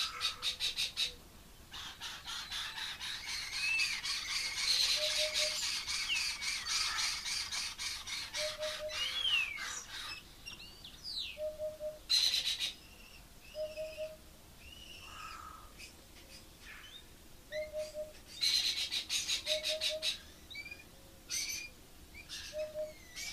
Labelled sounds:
Lesser Kestrel (Falco naumanni)